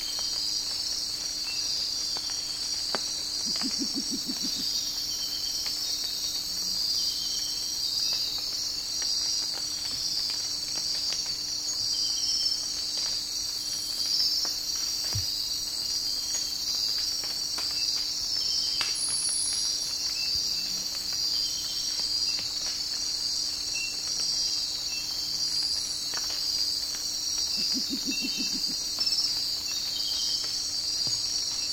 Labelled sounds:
Spectacled Owl (Pulsatrix perspicillata)